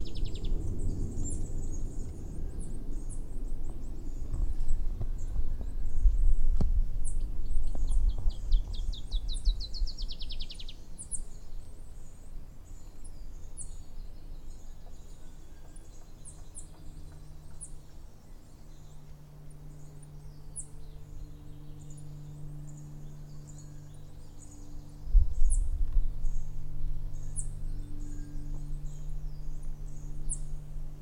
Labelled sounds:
Grey-browed Brushfinch (Arremon assimilis)
- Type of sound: call
- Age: adult
- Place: Floresta de la sabana, Cerros de Torca, La Calera, Cundinamarca, Colombia
- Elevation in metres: 3100
- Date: 2018-03-29 09:26